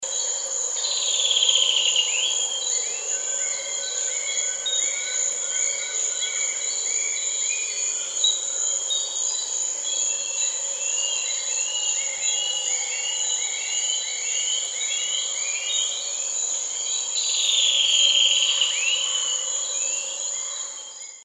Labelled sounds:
Spix's Woodcreeper (Xiphorhynchus spixii)
- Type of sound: song
- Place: Caxiuanã Scientific Station, Brazil
- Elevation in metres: 12
- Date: 2005-11-08 05:48